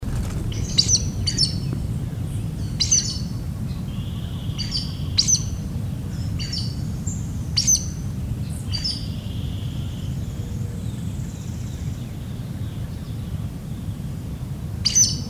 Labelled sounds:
Pale-mandibled Aracari (Pteroglossus erythropygius)
- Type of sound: call
- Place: Manabí: Reserva Lalo Loor, ridge, Ecuador
- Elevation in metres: 140
- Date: 2023-10-24 07:43